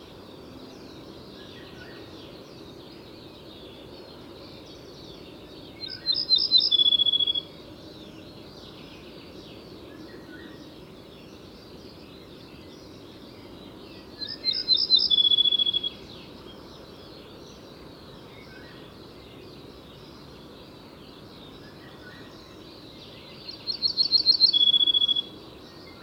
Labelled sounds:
Ortolan Bunting (Emberiza hortulana)
- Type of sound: song